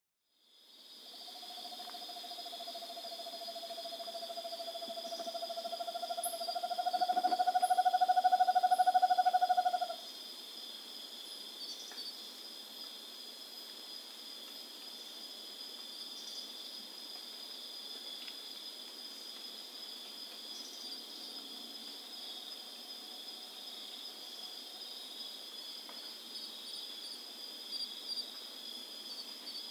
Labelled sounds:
Black-capped Screech Owl (Megascops atricapilla)
- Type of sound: song
- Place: Ubatuba, SP. Folha Seca, Brazil
- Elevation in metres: 10
- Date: 2010-12-28 23:00